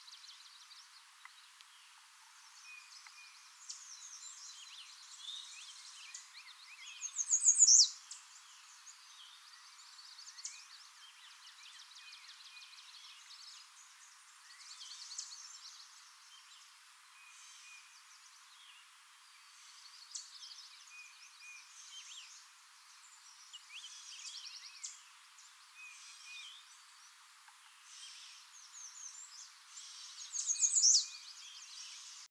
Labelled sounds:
American Redstart (Setophaga ruticilla)
- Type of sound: song